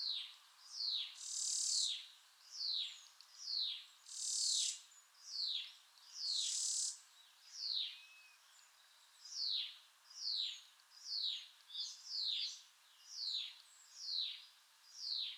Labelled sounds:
Crescent-chested Warbler (Oreothlypis superciliosa)
- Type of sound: song